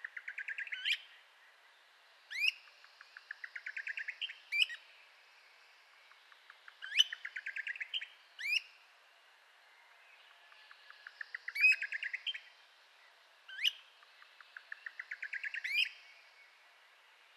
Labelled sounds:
Nutting's Flycatcher (Myiarchus nuttingi)
- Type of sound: dawn song